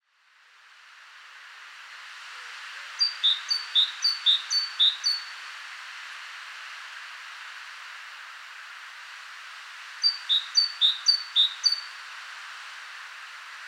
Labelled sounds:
Great Tit (Parus major)
- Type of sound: song
- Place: Baskemölla, Simrishamn Municipality, Skåne län, Sweden
- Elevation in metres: 20
- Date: 2024-03-13 08:30